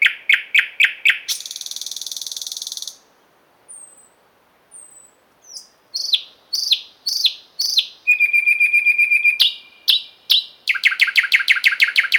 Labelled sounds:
Thrush Nightingale (Luscinia luscinia)
- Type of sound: song